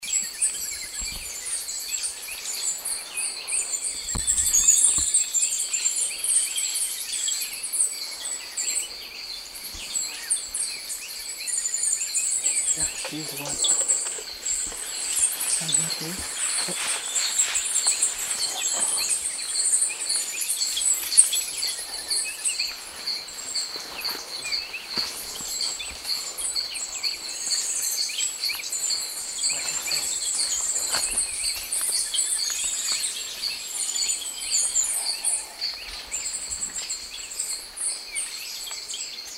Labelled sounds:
Forest Fody (Foudia omissa)
- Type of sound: call, song
- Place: Ranomafana National Park, Fianarantsoa, Madagascar
- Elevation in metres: 1100
- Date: 2013-12-20 09:00
- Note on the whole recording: Several birds moving through the undergrowth